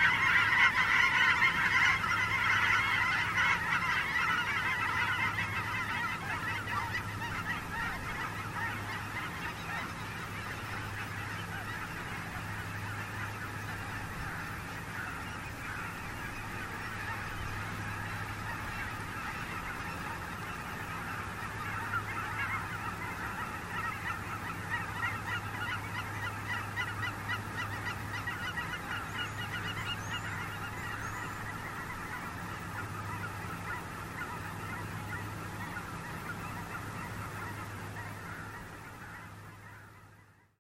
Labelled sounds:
Cackling Goose (Branta hutchinsii)